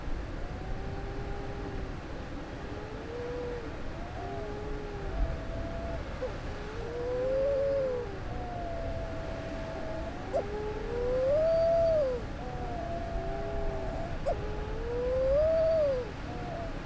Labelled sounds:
Wedge-tailed Shearwater (Ardenna pacifica)
- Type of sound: song
- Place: Petite Île, Saint Pierre, France
- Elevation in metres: 30
- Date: 2014-02-23 04:45